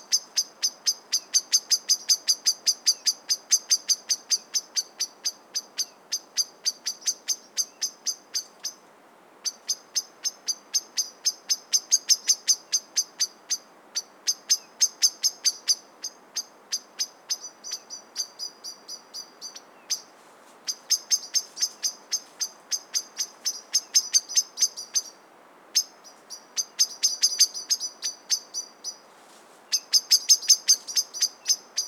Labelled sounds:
Common Blackbird (Turdus merula)